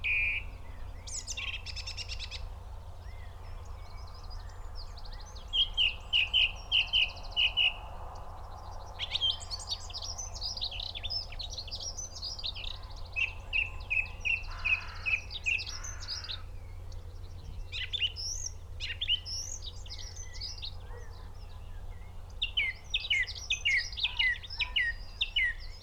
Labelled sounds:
Song Thrush (Turdus philomelos)
- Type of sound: song